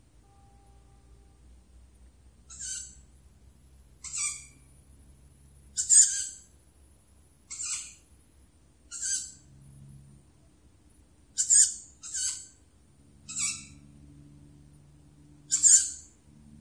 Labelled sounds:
Tawny Owl (Strix aluco)
- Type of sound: begging call